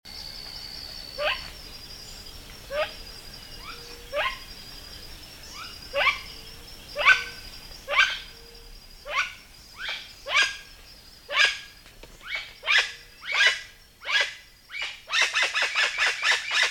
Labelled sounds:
Colombian Chachalaca (Ortalis columbiana)
- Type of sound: call
- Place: Vereda Los Bohíos, Hacienda Tintiná, Cuenca río Tapias, Guadual y borde de cañada, Colombia
- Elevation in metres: 830
- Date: 2002-03-05